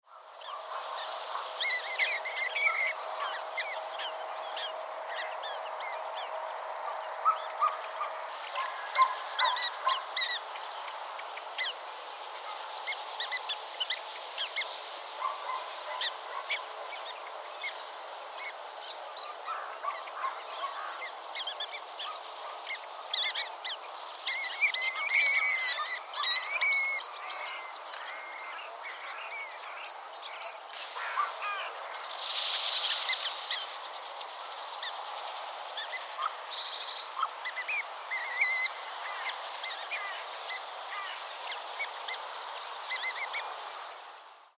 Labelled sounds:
European Golden Plover (Pluvialis apricaria)
- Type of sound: call, flight call
- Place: Vao dos Bois, A Pereira, Santa Comba, Galicia, Spain
- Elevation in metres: 300
- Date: 2022-01-30 11:30
- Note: A flock flying over the meadow